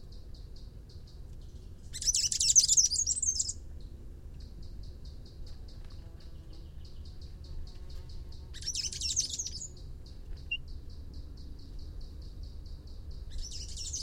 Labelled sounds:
Cinnamon-bellied Flowerpiercer (Diglossa baritula)
- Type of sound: song